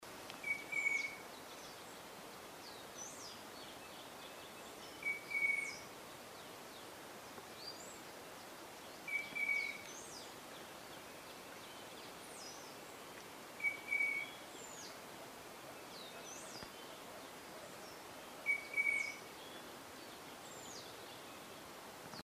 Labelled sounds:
Equatorial Antpitta (Grallaria saturata)
- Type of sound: song
- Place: Azuay, Ecuador
- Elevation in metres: 3200
- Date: 2014-11-05 08:00